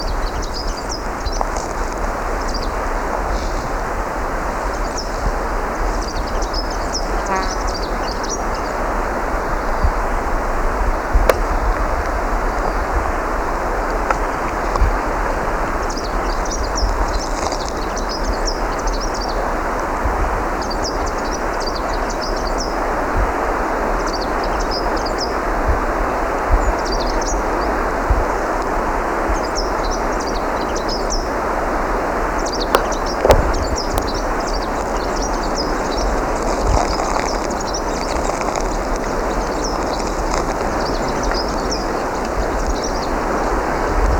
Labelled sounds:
Giant Conebill (Conirostrum binghami)
- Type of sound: song
- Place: Parque Nacional Cajas, Azuay, Ecuador
- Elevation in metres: 3900
- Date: 1996-11-11
- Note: Small group